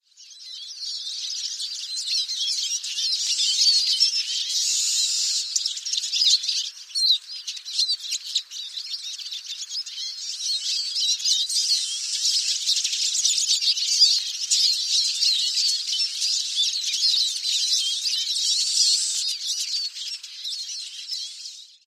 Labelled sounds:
Eurasian Siskin (Spinus spinus)
- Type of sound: call
- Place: Vence (Corenc), France
- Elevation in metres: 750
- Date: 2010-02-28 12:00
- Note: A band in the feeding dish